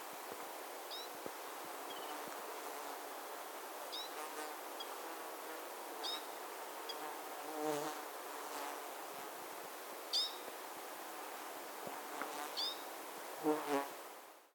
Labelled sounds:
Citril Finch (Carduelis citrinella)
- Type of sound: flight call
- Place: Habkern BE, Switzerland
- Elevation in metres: 1500
- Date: 2021-07-21 11:30